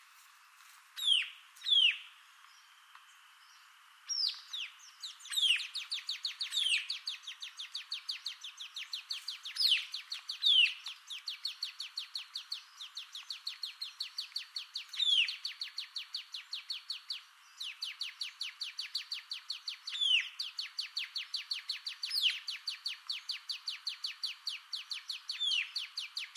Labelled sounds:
White-capped Tanager (Sericossypha albocristata)
- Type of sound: call, song
- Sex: female, male
- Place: Reserva Tapichalaca, Valladolid, Zamora-Chinchipe, Ecuador
- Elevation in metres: 2500
- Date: 2014-12-22 07:00